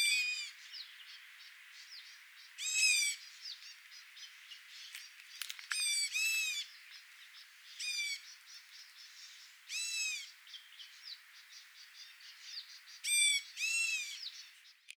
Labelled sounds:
Black Bulbul (Hypsipetes leucocephalus)
- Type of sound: call